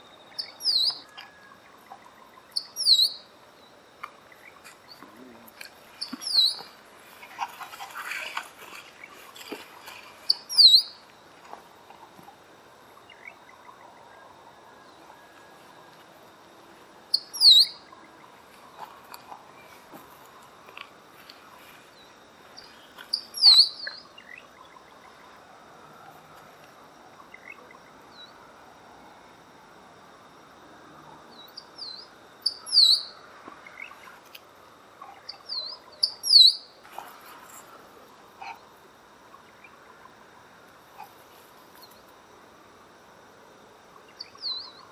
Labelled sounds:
Spot-tailed Nightjar (Hydropsalis maculicaudus)
- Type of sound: song
- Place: Setor Samambaia, mata seca, perto da UFG-Agronomia, Goiânia-Goiás, Brazil
- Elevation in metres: 750
- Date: 2019-09-21 5:08